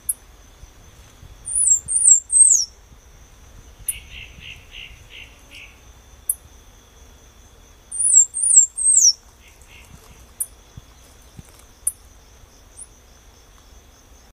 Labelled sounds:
Half-collared Sparrow (Arremon semitorquatus)
- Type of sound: song